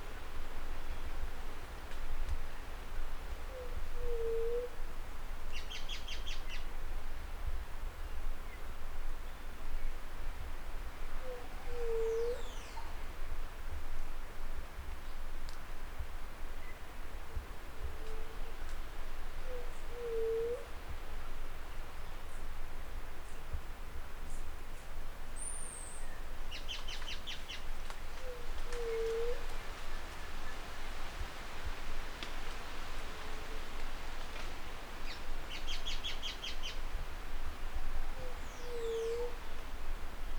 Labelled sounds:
Fuscous Flycatcher (Cnemotriccus fuscatus)
- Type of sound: call